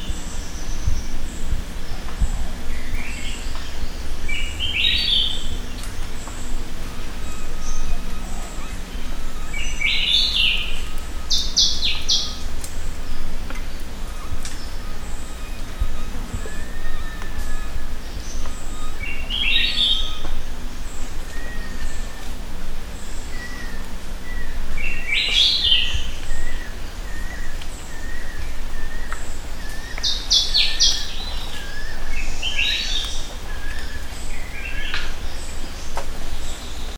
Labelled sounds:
Banded Kingfisher (Lacedo pulchella)
- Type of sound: song